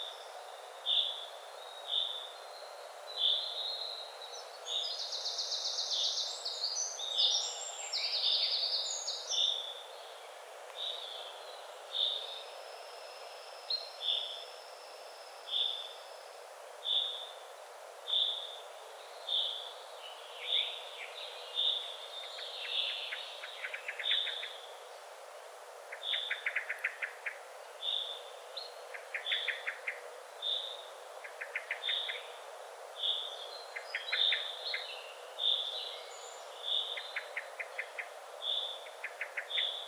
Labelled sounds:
Common Chaffinch (Fringilla coelebs)